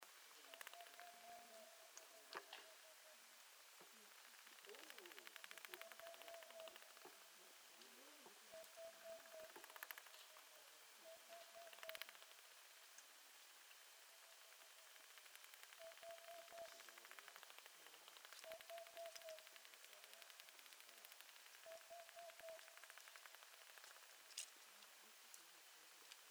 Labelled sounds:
Whiskered Screech Owl (Megascops trichopsis)
- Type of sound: song
- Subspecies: aspersus
- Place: Rancho Santa Barbara, Sonora, Mexico
- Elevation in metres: 1200
- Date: 2018-05-12 20:19
- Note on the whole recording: distant, a second one even more distant; many grasshoppers; Vallecito